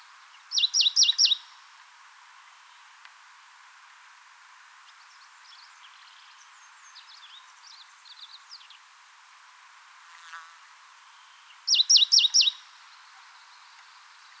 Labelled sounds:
Dusky Warbler (Phylloscopus fuscatus)
- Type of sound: song
- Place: Baikal Ringing Station, Tankhoy, Irkutsk, Russian Federation
- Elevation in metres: 440
- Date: 2018-06-09 08:15